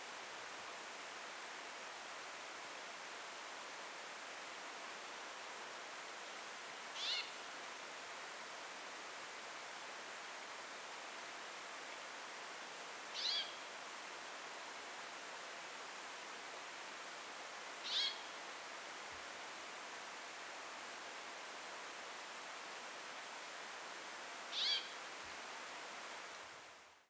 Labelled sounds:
Brambling (Fringilla montifringilla)
- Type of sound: call